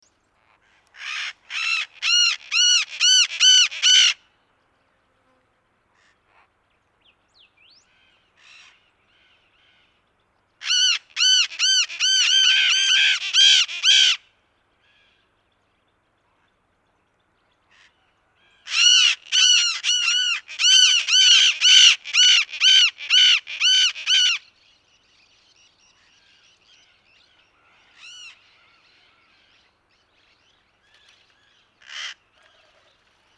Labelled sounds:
Blue-crowned Parakeet (Thectocercus acuticaudatus)
- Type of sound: call
- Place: Rio Mizque canyon mouth, W Saipina, Santa Cruz, Bolivia
- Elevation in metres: 1400
- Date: 2013-08-17 08:10
- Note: natural vocalizations; calls from some of the same group as in XC189895, given while perched